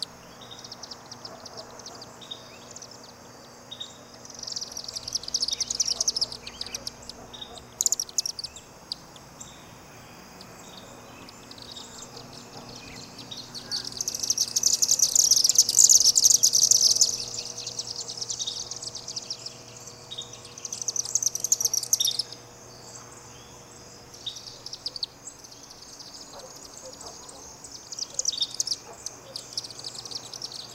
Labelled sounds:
Chimney Swift (Chaetura pelagica)
- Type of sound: call